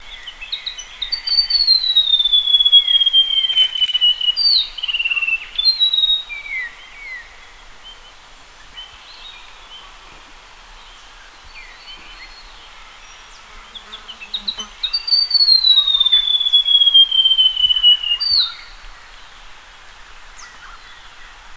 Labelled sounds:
White-throated Gerygone (Gerygone olivacea)
- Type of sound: call, song
- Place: Glen Davis, New South Wales, Australia
- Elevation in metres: 420
- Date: 2016-10-29 11:00